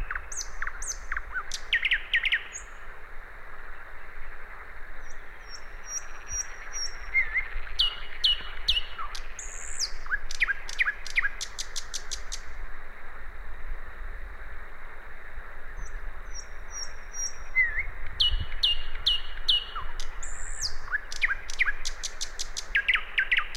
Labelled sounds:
Thrush Nightingale (Luscinia luscinia)
- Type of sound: song